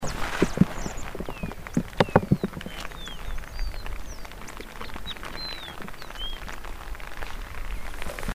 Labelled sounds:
Tawny-bellied Seedeater (Sporophila hypoxantha)
- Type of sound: song
- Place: Estancia La Elena, Ruta 62 y arroyo Saladillo, 25 km al W de Cayasta, departamento Garay, Santa Fe, Argentina
- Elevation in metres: 50
- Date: 2012-02-02